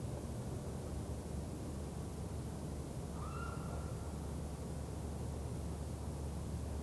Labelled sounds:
Little Owl (Athene noctua)
- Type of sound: song
- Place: Arnhem, Arnhem, Gelderland, Netherlands
- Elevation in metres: 10
- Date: 2015-10-15 02:40
- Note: I'm thinking of Little Owl